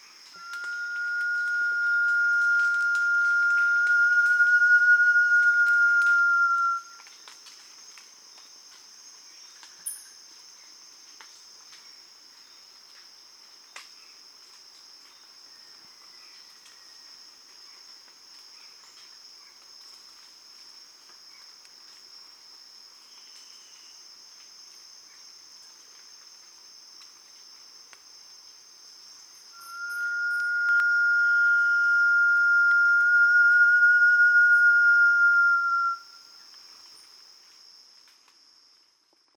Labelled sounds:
Brazilian Tinamou (Crypturellus strigulosus)
- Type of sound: song